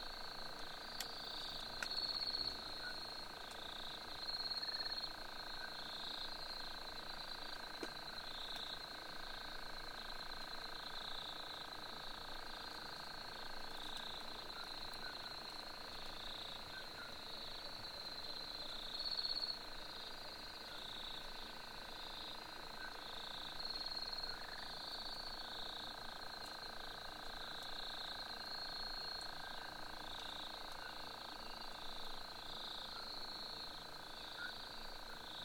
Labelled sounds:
Rufous-cheeked Nightjar (Caprimulgus rufigena)
- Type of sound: call